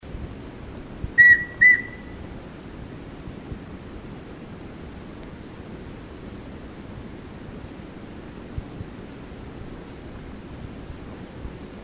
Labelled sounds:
Rufous-breasted Antthrush (Formicarius rufipectus)
- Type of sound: song
- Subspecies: carrikeri
- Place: Imbabura: near Barcelona, Cord. de Toisán, Ecuador
- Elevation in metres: 1850
- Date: 1990-08-25